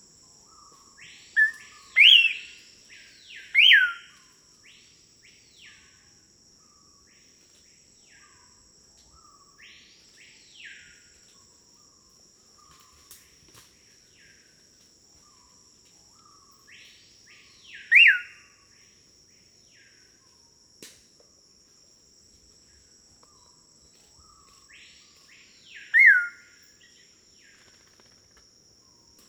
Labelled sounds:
Screaming Piha (Lipaugus vociferans)
- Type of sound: call
- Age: adult
- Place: Parque Nacional da Amazonia, Itaituba, State of Pará, Brazil
- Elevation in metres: 100
- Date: 2023-06-17 08:30